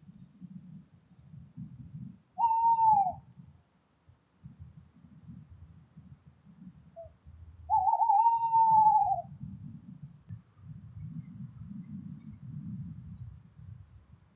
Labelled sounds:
Tawny Owl (Strix aluco)